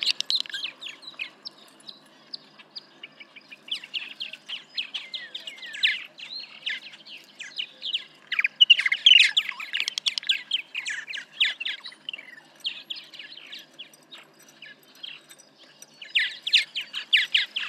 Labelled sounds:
Purple Martin (Progne subis)
- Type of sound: song